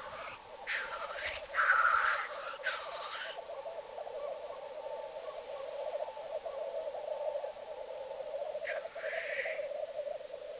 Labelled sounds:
Black Grouse (Lyrurus tetrix)
- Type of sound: lekking